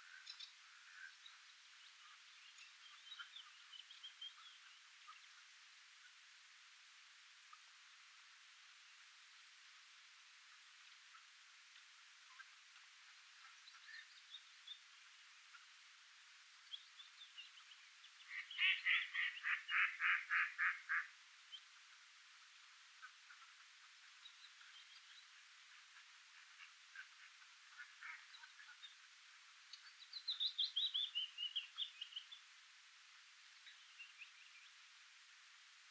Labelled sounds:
Willow Warbler (Phylloscopus trochilus)
- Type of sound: song